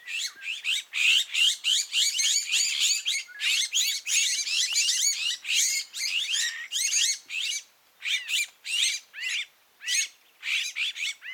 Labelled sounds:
Iberian Magpie (Cyanopica cooki)